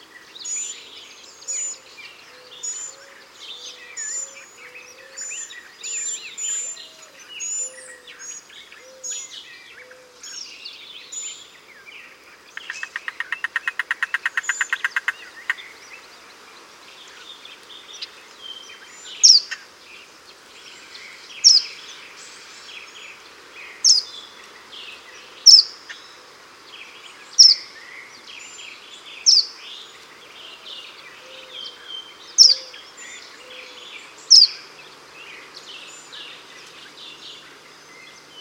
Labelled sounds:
Yellow-billed Cuckoo (Coccyzus americanus)